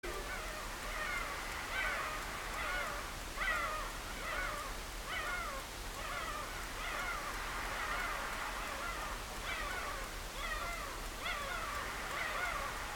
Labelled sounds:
Black-tailed Gull (Larus crassirostris)
- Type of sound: call, flight call
- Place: Khasanskiy rayon, Primorskiy kray, Russian Federation
- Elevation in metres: 30
- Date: 2016-04-27 09:00